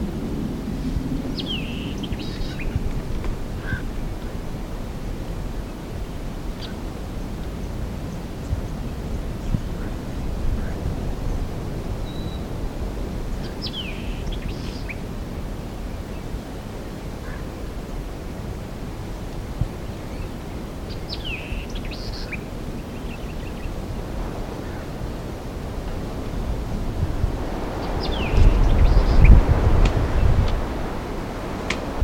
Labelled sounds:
White-eyed Vireo (Vireo griseus)
- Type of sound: song